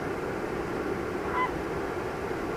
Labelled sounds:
Grey Heron (Ardea cinerea)
- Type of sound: nocturnal flight call
- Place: Ussac, Corrèze, Nouvelle-Aquitaine, France
- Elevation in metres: 170
- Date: 2021-02-15 01:00
- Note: Oie cendrée ?